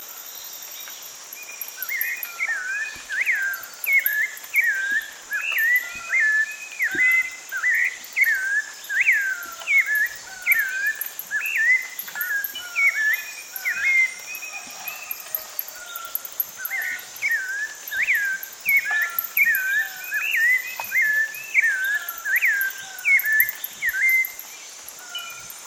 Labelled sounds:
Spectacled Thrush (Turdus nudigenis)
- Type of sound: dawn song, song
- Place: Roura, Beauséjour, French Guiana
- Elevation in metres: 110
- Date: 2019-04-03 06:30